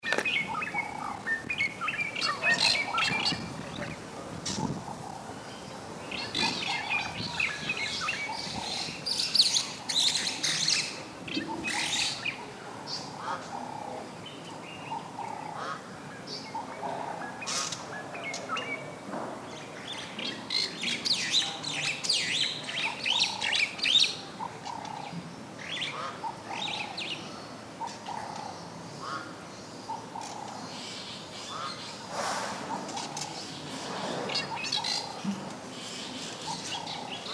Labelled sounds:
Fork-tailed Drongo (Dicrurus adsimilis)
- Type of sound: alarm call, call
- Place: Malewa, Naivasha, Nakuru County, Kenya
- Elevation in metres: 1900
- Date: 2019-09-17 09:00
- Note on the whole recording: A pair of drongos were chasing and pair of Pied Crows